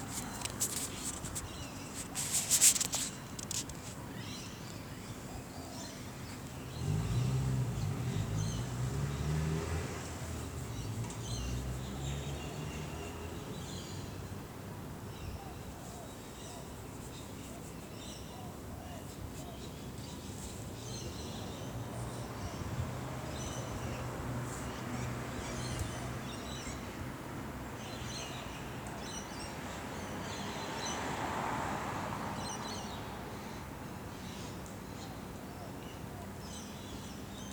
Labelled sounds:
Australian White Ibis (Threskiornis molucca)
- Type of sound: call